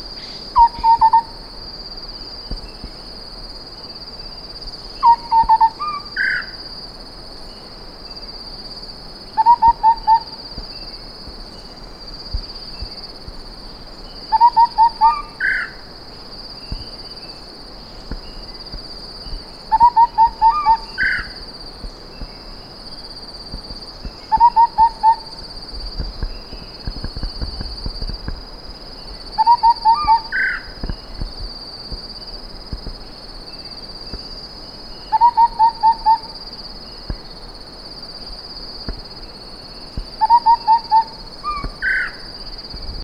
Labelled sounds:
White-browed Scimitar Babbler (Pomatorhinus schisticeps)